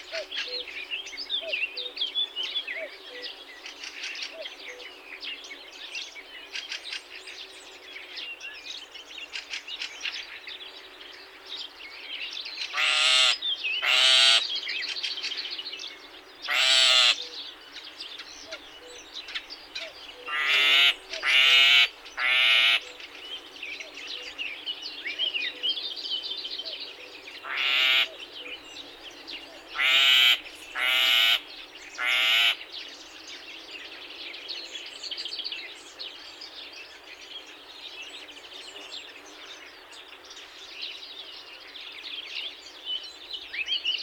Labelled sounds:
Great Grey Shrike (Lanius excubitor)